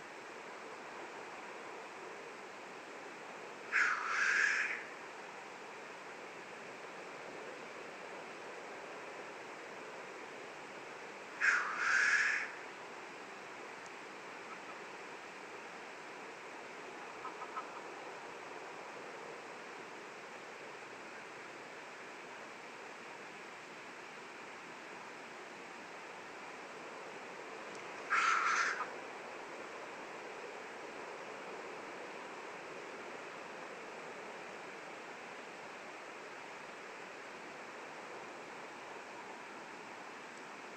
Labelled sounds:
Black Grouse (Lyrurus tetrix)
- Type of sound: song